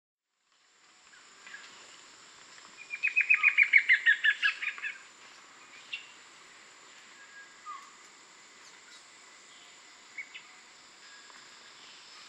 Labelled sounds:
Todd's Antwren (Herpsilochmus stictocephalus)
- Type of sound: song
- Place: Mozeskreek area, W Suriname, Suriname
- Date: 2010-03-14